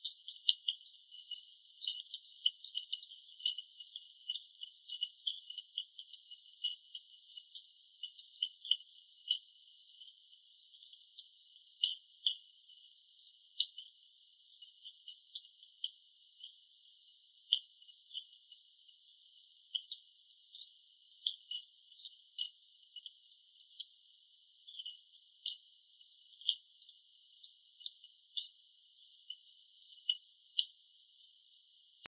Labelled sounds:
Goldcrest (Regulus regulus)
- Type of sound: call